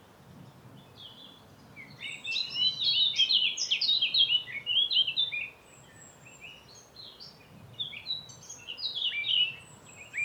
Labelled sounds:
Eurasian Blackcap (Sylvia atricapilla)